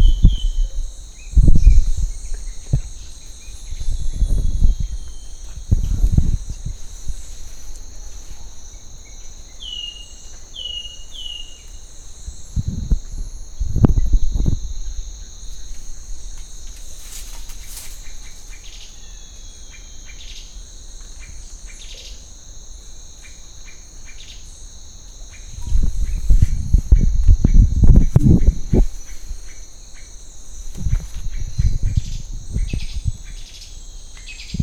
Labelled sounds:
Wing-banded Wren (Microcerculus bambla)
- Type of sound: song
- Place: Reserva Biologica Colonso-Chalupas, Ecuador
- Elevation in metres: 700
- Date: 2016-05-17 08:30